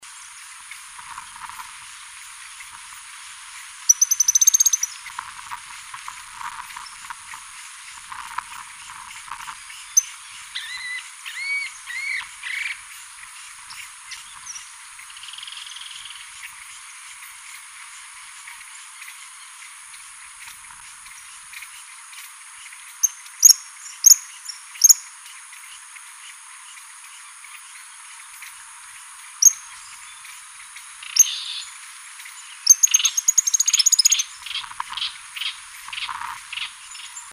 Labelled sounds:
Cattle Tyrant (Machetornis rixosa)
- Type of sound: song
- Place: Piracicaba, São Paulo, Brazil
- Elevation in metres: 460
- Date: 2013-02-26 09:00